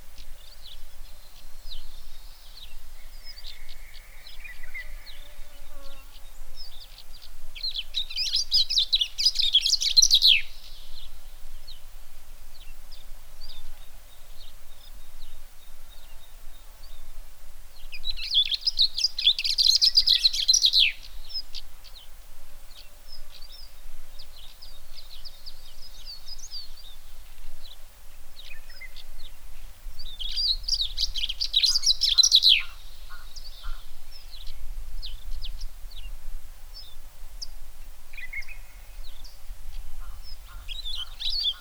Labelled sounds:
Cape Grassbird (Sphenoeacus afer)
- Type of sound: song